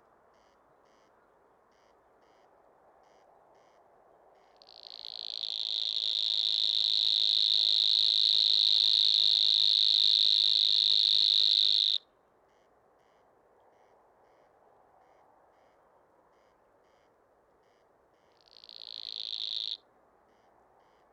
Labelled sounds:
Savi's Warbler (Locustella luscinioides)
- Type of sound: song